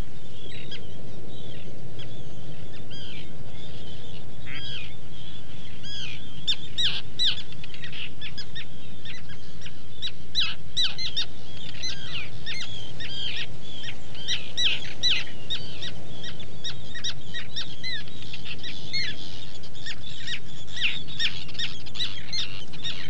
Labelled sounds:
Arctic Tern (Sterna paradisaea)
- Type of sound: flight call